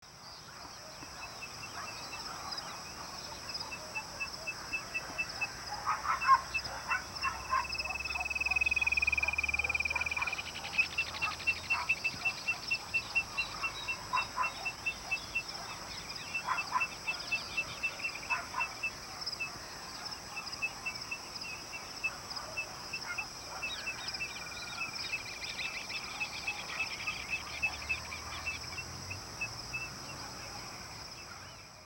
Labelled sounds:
Spotted Nothura (Nothura maculosa)
- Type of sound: call, song
- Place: Brazil 07018 Praia do Laranjal - Pelotas, Rio Grande do Sul, Brazil
- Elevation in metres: 0
- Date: 2008-02-22 07:40